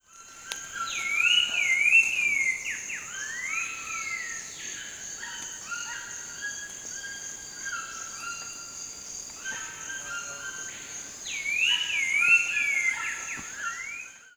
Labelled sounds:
Red-and-black Grosbeak (Periporphyrus erythromelas)
- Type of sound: song
- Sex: male
- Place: Fredberg logging road, Sipaliwini, Suriname
- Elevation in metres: 90
- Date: 2023-03-01 09:00